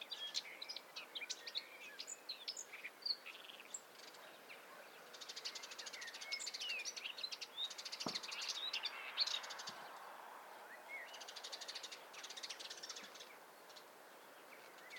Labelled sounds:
Common Whitethroat (Curruca communis)
- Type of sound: song